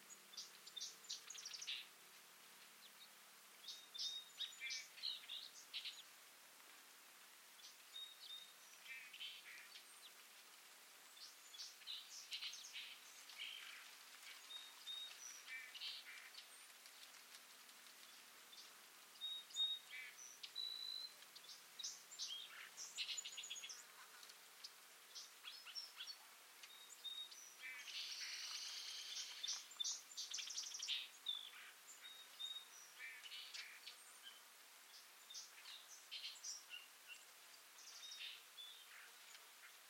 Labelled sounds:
Song Sparrow (Melospiza melodia)
- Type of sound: song